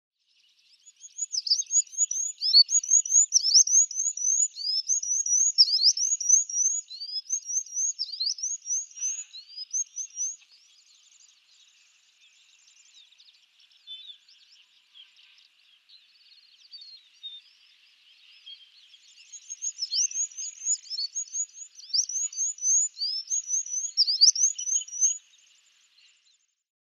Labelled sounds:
Indian Bush Lark (Mirafra erythroptera)
- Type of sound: song
- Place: Near Bonthagahalli, Mysore County, Karnataka, India
- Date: 2017-04-20 8:00
- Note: Song during display flight. ID certainty 90%